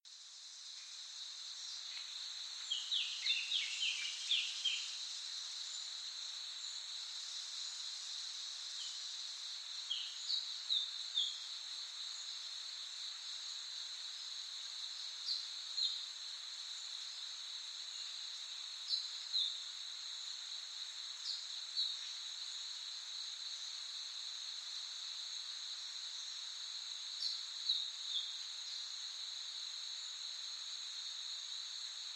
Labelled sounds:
Splendid Sunbird (Cinnyris coccinigastrus)
- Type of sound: call, song
- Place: Obala, Centre, Cameroon
- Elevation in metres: 550
- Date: 2014-12-13 10:00